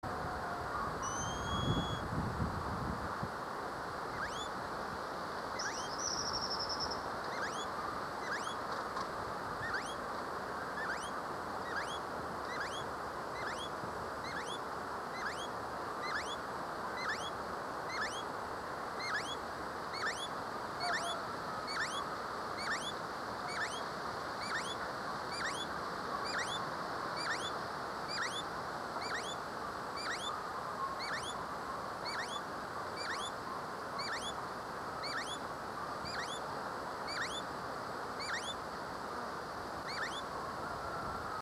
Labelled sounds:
Green-backed Becard (Pachyramphus viridis)
- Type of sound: call
- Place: Hidráulica, Capão do Leão, Rio Grande do Sul, Brazil
- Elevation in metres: 30
- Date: 2008-10-20 17:23